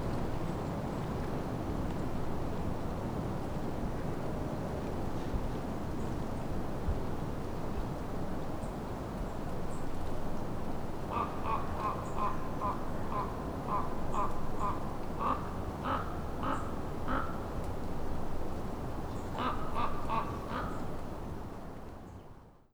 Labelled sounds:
Northern Raven (Corvus corax)